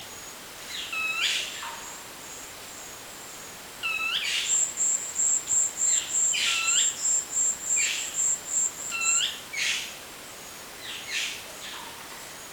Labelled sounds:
Brownish Twistwing (Cnipodectes subbrunneus)
- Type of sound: call
- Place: Shiripuno Lodge & Shiripuno Research Center, Ecuador
- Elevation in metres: 280
- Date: 2013-10-08 11:00
- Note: Calling from dense second growth foliage in flooded forest; along the Misterioso Trail